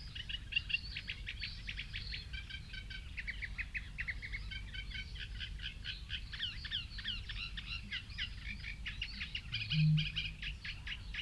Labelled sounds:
Eurasian Bittern (Botaurus stellaris)
- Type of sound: song